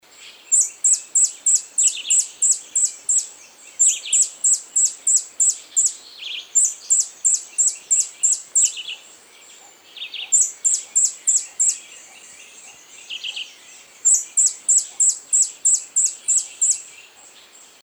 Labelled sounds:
White-chinned Sapphire (Chlorestes cyanus)
- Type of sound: song
- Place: Ubatuba, SP. Corcovado, Brazil
- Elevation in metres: 20
- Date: 1994-11-26 08:50
- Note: edge of humid forest at the foot of the Serra do Mar